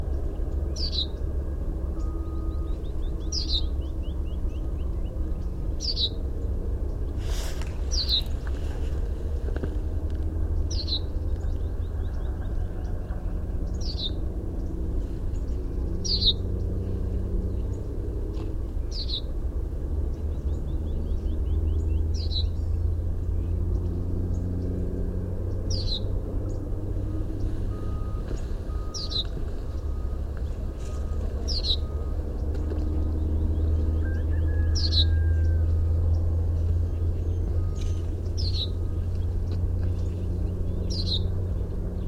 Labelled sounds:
Grey-crowned Yellowthroat (Geothlypis poliocephala)
- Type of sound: call
- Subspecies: poliocephala
- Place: Cerro Viejo San Augustin Cuyutlan, Jalisco, Mexico
- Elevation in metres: 1800
- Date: 2017-01-10 08:00
- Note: wildtronics mono amplified dr05 Scrub